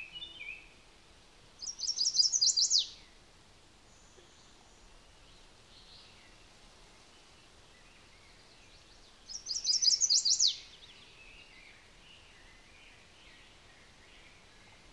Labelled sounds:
Chestnut-sided Warbler (Setophaga pensylvanica)
- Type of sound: song